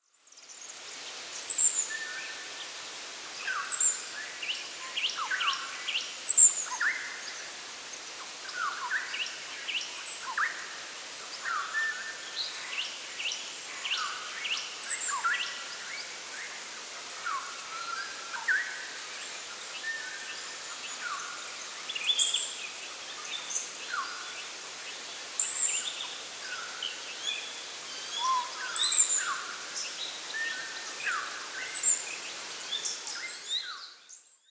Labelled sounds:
Red-backed Fairywren (Malurus melanocephalus)
- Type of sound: call
- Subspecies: melanocephalus
- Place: Mango Lagoon, Oyala-Thumotang NP, Queensland, Australia
- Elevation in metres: 80
- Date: 2018-08-30 09:00